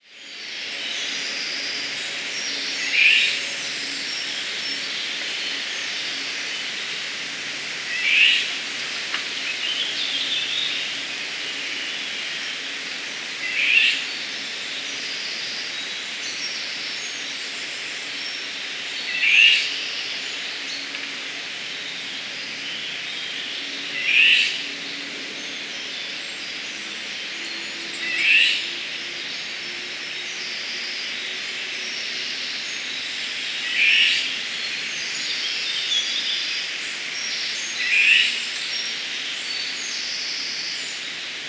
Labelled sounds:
Eurasian Golden Oriole (Oriolus oriolus)
- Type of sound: call
- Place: Broekpolder, Vlaardingen, Netherlands
- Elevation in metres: 0
- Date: 2019-05-16 09:47
- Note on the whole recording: Filtered in low-frequency range